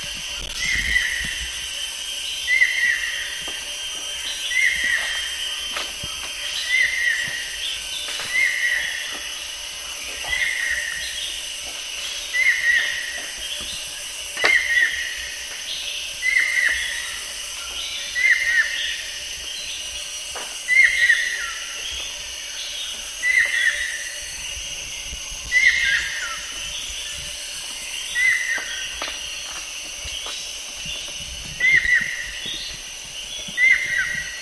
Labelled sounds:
Stork-billed Kingfisher (Pelargopsis capensis)
- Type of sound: call
- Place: Taman Negara, Pahang, Malaysia
- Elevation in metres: 100
- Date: 2014-07-30 09:30